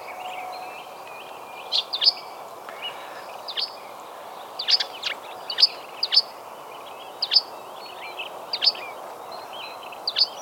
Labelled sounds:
Eurasian Tree Sparrow (Passer montanus)
- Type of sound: song